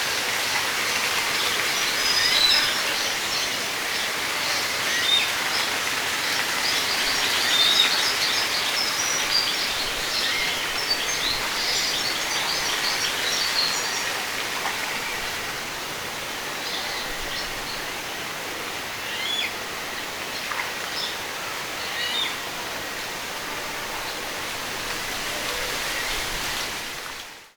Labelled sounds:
Eurasian Coot (Fulica atra)
- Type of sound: begging call